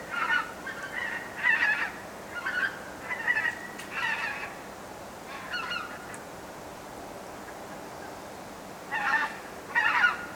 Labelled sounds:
Greater White-fronted Goose (Anser albifrons)
- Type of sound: nocturnal flight call
- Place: Dunkerque, Nord, Hauts-de-France, France
- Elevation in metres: 10
- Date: 2020-11-29 02:21